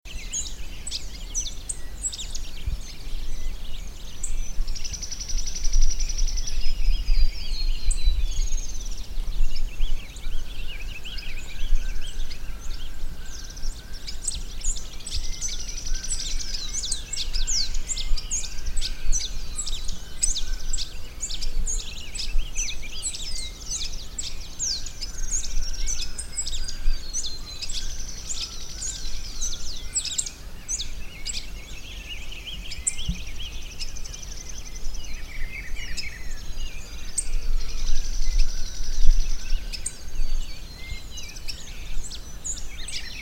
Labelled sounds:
Sharp-billed Treehunter (Heliobletus contaminatus)
- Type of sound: song
- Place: Bom Jardim da Serra, Santa Catarina, Brazil
- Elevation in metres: 1400
- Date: 2009-11-24